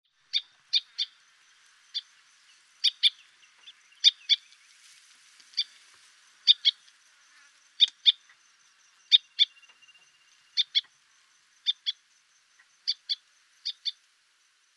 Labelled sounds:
Trilling Cisticola (Cisticola woosnami)
- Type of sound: call
- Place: Arusha National Park, Arusha, Tanzania
- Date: 2019-11-08 12:30